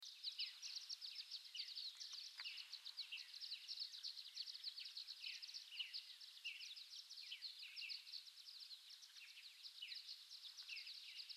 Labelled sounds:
Western Bluebird (Sialia mexicana)
- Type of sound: dawn song
- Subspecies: bairdi
- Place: Hannagan Meadow region, Greenlee County, Arizona, United States
- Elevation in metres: 2700
- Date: 2019-05-31 04:17